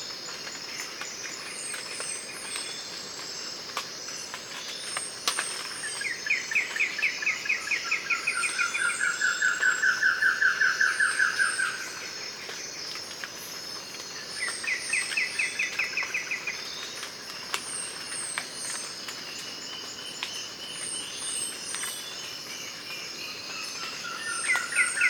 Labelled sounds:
Dusky Antbird (Cercomacroides tyrannina)
- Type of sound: song